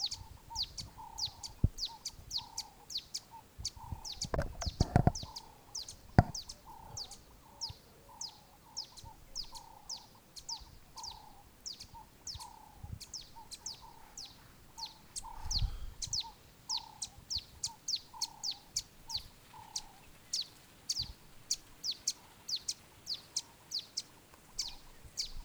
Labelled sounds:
Tawny-flanked Prinia (Prinia subflava)